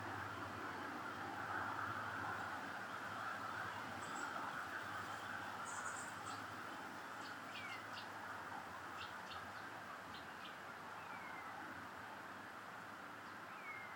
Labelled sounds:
Eurasian Nuthatch (Sitta europaea)
- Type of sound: call, flight call
- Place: Bobingen / Schwettinger -in Bayern, Germany
- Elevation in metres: 516
- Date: 2019-09-30